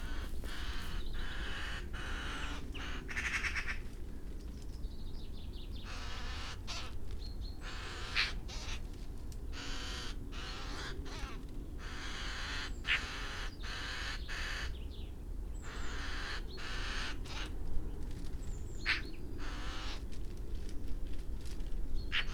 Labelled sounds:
Eurasian Magpie (Pica pica)
- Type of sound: alarm call, call
- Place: Ryedale District (near West Lutton), North Yorkshire, England, United Kingdom
- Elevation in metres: 100
- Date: 2015-03-07 09:08
- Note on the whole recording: Magpie calls ... not filtered ... parabolic ... near possible nest site